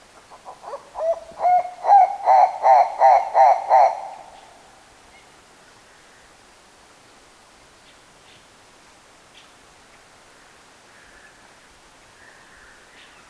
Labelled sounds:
Livingstone's Turaco (Tauraco livingstonii)
- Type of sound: call
- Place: Suni camp, Chita Forest, southern Udzungwa Scarp, Tanzania
- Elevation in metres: 1502
- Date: 2019-07-08 16:50